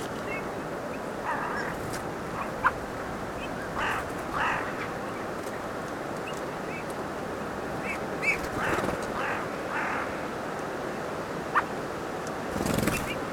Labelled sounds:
Fieldfare (Turdus pilaris)
- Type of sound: call